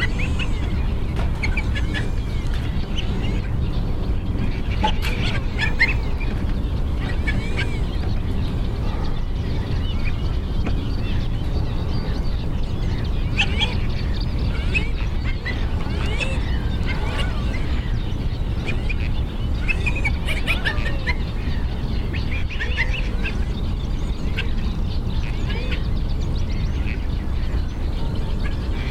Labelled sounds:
Common Pochard (Aythya ferina)
- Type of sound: song